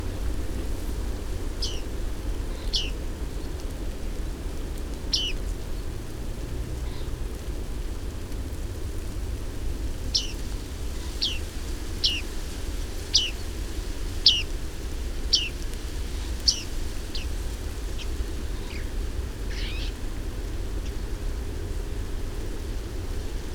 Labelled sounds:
Bearded Reedling (Panurus biarmicus)
- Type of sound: call, flight call, wingbeats
- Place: Suffolk Coastal District (near Saxmundham), Suffolk, England, United Kingdom
- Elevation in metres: 0
- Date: 2012-09-11 07:27